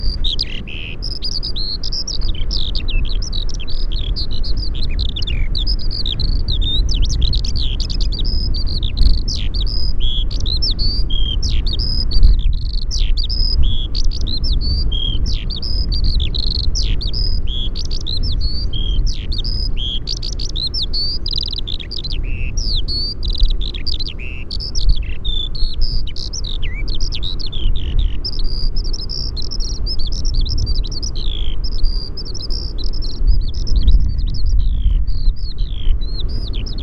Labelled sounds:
Eurasian Skylark (Alauda arvensis)
- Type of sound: song
- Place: Ireland (near Tacumshane), Wexford, County Wexford, Ireland
- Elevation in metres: 10
- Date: 2021-07-11 13:00